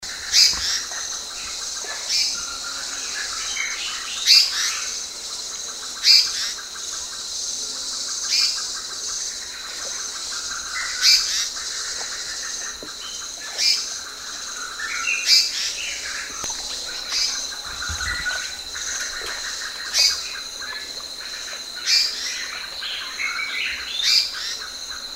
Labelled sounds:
Rufous-vented Paradise Flycatcher (Terpsiphone rufocinerea)
- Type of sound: call
- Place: Lake Barombi Mbo, Cameroon
- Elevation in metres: 700
- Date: 2012-03-28
- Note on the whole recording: moving through mid canopy along the waters edge